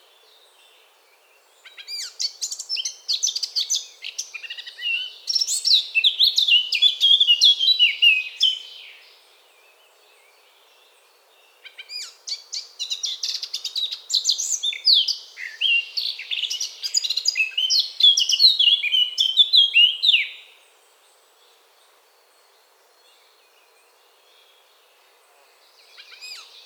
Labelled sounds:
Eurasian Blackcap (Sylvia atricapilla)
- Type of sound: song